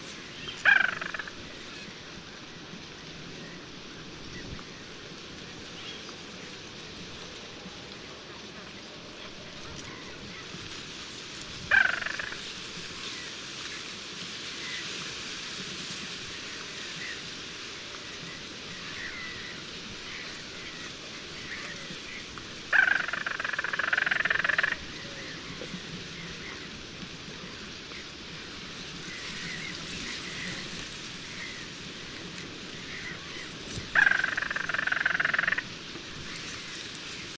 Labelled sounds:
Little Crake (Zapornia parva)
- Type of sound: call